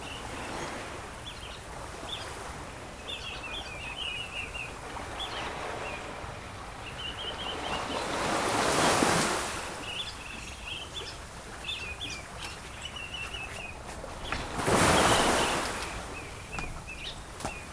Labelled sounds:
Little Bronze Cuckoo (Chrysococcyx minutillus)
- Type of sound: call
- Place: Cleanergy Davao Mindanao, Philippines
- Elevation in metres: 1
- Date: 2018-05-20 08:00
- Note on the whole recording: Bird displaying